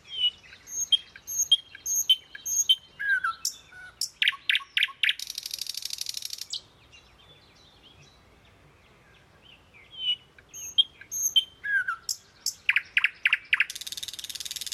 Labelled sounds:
Thrush Nightingale (Luscinia luscinia)
- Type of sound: song